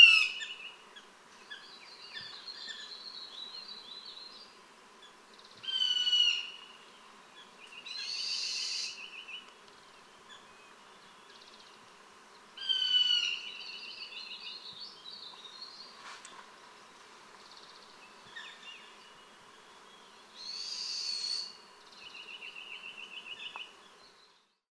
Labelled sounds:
White-throated Laughingthrush (Pterorhinus albogularis)